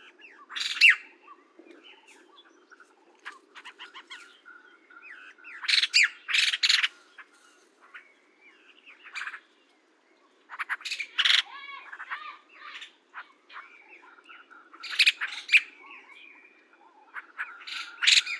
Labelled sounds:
Masked Laughingthrush (Pterorhinus perspicillatus)
- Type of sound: call